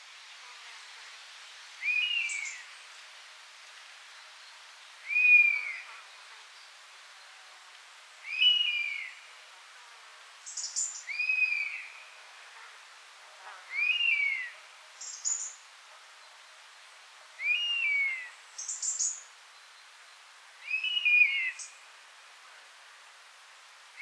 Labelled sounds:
European Honey Buzzard (Pernis apivorus)
- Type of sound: flight call